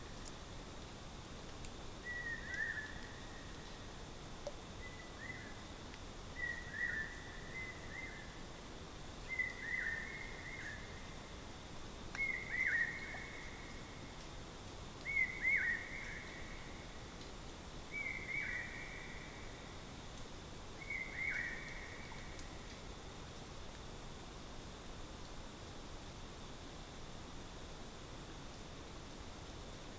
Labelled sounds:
Large Hawk-Cuckoo (Hierococcyx sparverioides)
- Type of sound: song
- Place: Wangdue Phodrang, Bhutan
- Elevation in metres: 1300
- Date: 2017-04-27 08:00
- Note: This recording came from a Static-Sensor placed at a site near Ada Lake, Lomtshokha, Tsirang, Bhutan (precise co-ords currently unavailable) Not Filtered Hawk-Cuckoo, Common or Large?